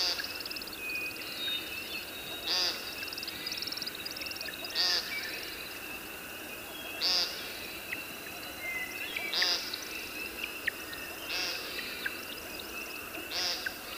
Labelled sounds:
American Woodcock (Scolopax minor)